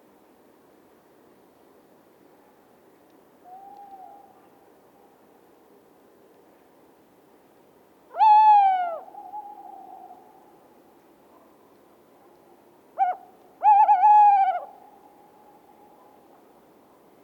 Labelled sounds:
Tawny Owl (Strix aluco)